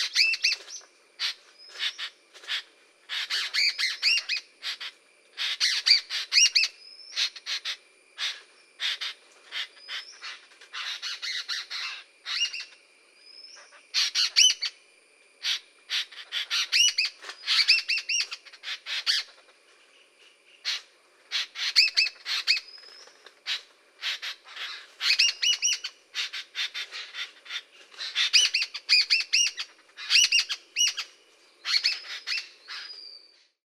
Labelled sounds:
Jungle Babbler (Argya striata)
- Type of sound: call